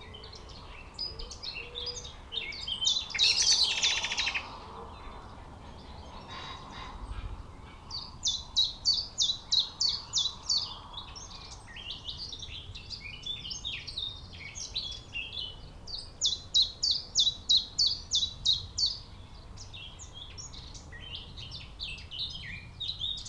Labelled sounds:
Common Chiffchaff (Phylloscopus collybita)
- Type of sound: song